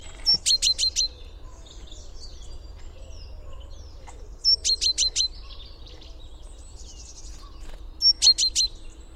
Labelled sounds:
Great Tit (Parus major)
- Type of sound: call
- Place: Petit-Mars, Loire-Atlantique, Pays de la Loire, France
- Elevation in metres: 10
- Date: 2016-01-09 09:30